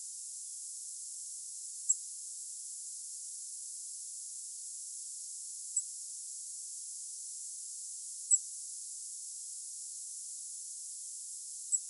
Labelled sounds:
Hawfinch (Coccothraustes coccothraustes)
- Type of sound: begging call